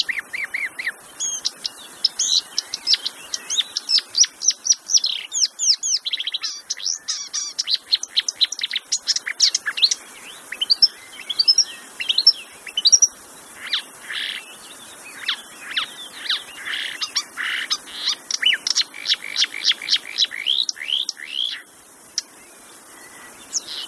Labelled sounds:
Marsh Warbler (Acrocephalus palustris)
- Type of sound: song